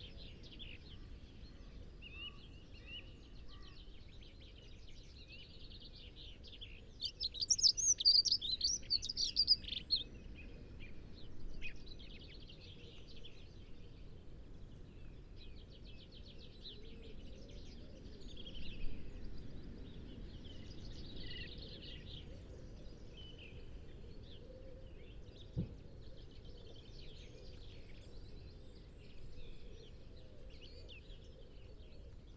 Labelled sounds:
Dunnock (Prunella modularis)
- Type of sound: song